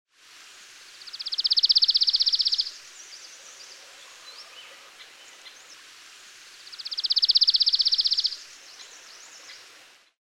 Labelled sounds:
Sikkim Treecreeper (Certhia discolor)
- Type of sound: song
- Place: Eagle Nest, Lama camp area, Arrunachal Pradesh, India
- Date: 2018-03-30 08:00